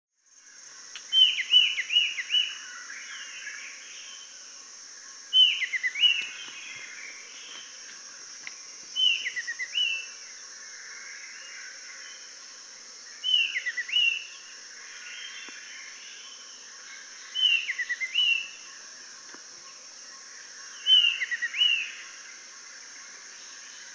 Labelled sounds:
White-browed Scrub Robin (Cercotrichas leucophrys)
- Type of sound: song
- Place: Mad Man's crossing, Jimbe drainage, North-western province, Zambia
- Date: 2019-09-22 06:30